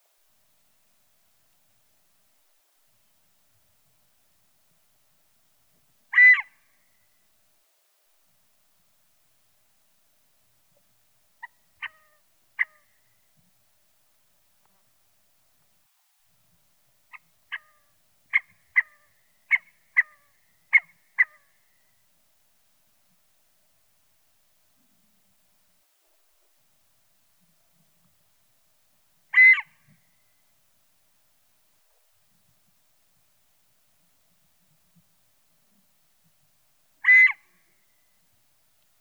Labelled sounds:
Scaled Quail (Callipepla squamata)
- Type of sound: song